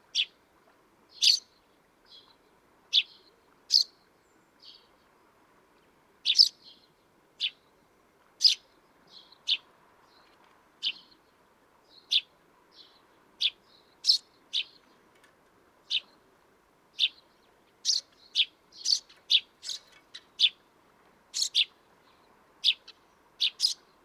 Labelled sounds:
Eurasian Tree Sparrow (Passer montanus)